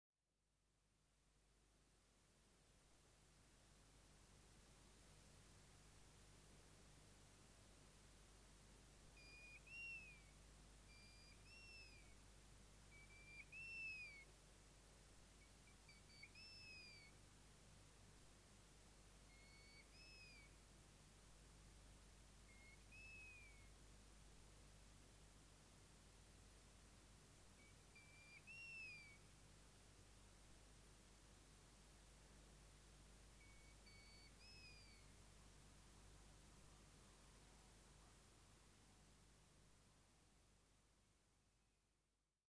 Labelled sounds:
European Golden Plover (Pluvialis apricaria)
- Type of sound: nocturnal flight call
- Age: adult
- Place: Rùm, Highland Council, Scotland, United Kingdom
- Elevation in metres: 10
- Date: 2023-05-03 01:54